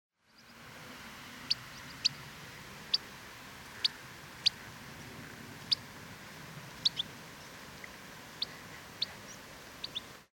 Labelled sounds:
European Goldfinch (Carduelis carduelis)
- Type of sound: flight call
- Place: Kalmthoutse Heide, Antwerpen, Belgium
- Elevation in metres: 20
- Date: 2020-10-31 10:00
- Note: Bird in flight on migration